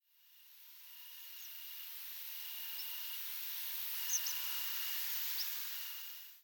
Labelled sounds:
Tree Pipit (Anthus trivialis)
- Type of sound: nocturnal flight call
- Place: Cassen, Landes, Nouvelle-Aquitaine, France
- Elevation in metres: 50
- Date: 2020-08-20 05:24
- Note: little calls with other classic calls. Like diurnal calls "uit" of european stonechat, but without "trrrrrrrrrrret" calls. It was my first impression. Thanks to Robert Ekman for his advice. High pass filter (2000 Hz, 12 db), fade in, fade out, amplification +15 db